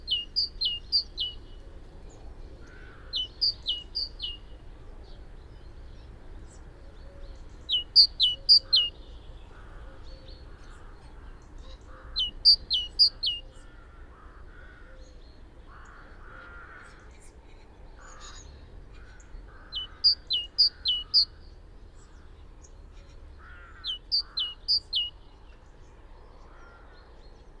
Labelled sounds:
Great Tit (Parus major)
- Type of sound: call
- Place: Ryedale District (near Helperthorpe), North Yorkshire, England, United Kingdom
- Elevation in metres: 80
- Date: 2018-02-12 07:20